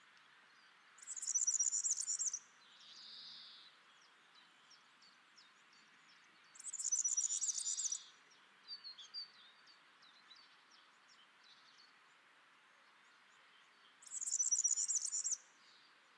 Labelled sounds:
European Serin (Serinus serinus)
- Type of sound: song